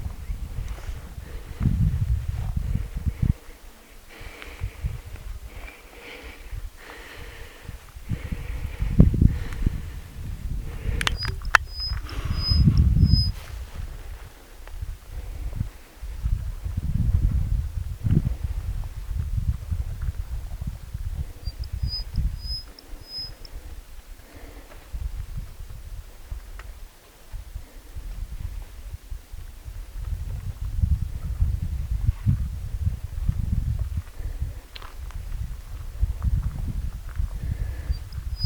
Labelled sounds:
Upland Pipit (Anthus sylvanus)
- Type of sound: song